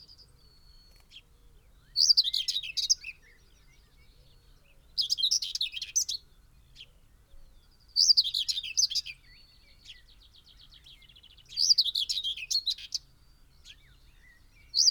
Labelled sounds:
Common Whitethroat (Curruca communis)
- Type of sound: song